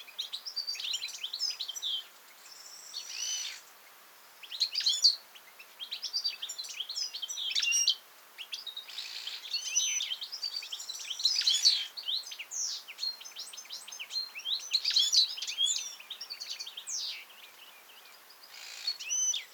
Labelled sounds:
European Goldfinch (Carduelis carduelis)